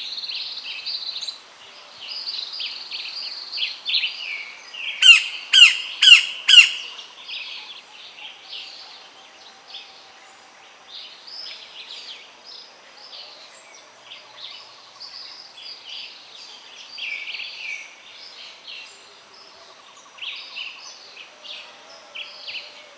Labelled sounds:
Fernandina's Flicker (Colaptes fernandinae)
- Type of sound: call